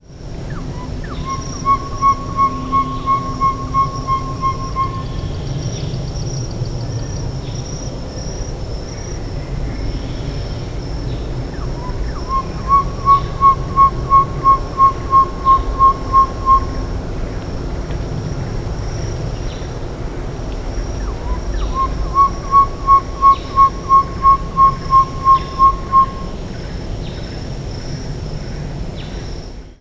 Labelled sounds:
Black-throated Babbler (Stachyris nigricollis)
- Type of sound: song
- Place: Ban Nai Chong 'pylon line forest', Thailand
- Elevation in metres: 80
- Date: 1990-05-04